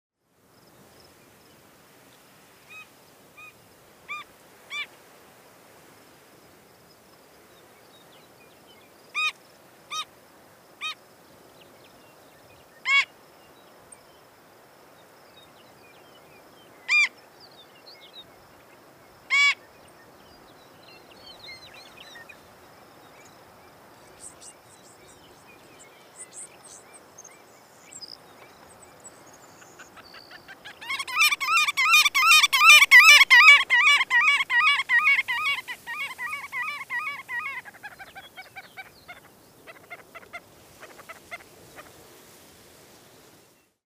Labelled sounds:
Marbled Godwit (Limosa fedoa)
- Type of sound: call, flight call
- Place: Bowdoin National Wildlife Refuge, Phillips Co., Montana, United States
- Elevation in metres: 700
- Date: 2015-06-04 09:58
- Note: pair flew towards me with one calling in flight, after landing the other bird took flight again towards me and called mostly in flight as it got close. I was in my car along refuge road through grassland